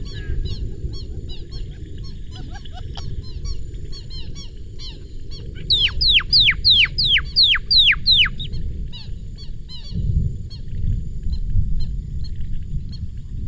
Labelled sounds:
Black-capped Donacobius (Donacobius atricapilla)